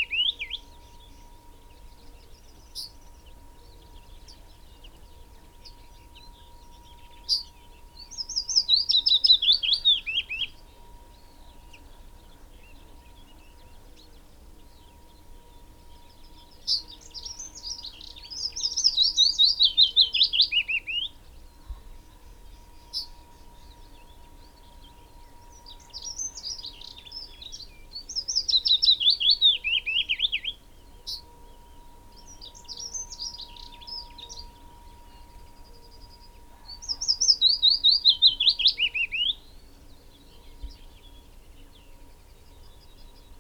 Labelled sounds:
Willow Warbler (Phylloscopus trochilus)
- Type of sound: song